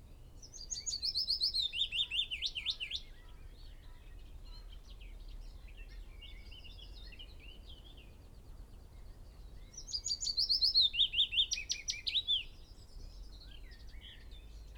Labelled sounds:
Willow Warbler (Phylloscopus trochilus)
- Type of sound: song